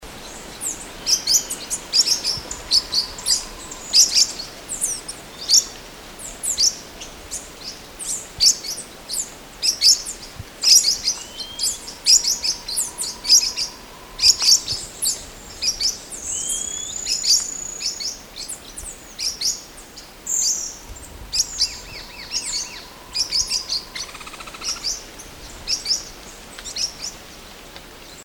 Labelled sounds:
Cobalt-rumped Parrotlet (Forpus xanthopterygius)
- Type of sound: call
- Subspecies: xanthopterygius
- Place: Parque Estadual Intervales, SP, Brazil
- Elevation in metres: 850
- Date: 2005-05-20 09:30
- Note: Calls from a few perched birds. ADMIN 5/3/2014 ssp. changed from vividus. presumed from location